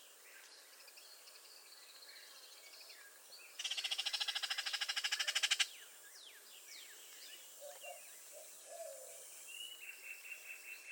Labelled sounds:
Streak-backed Oriole (Icterus pustulatus)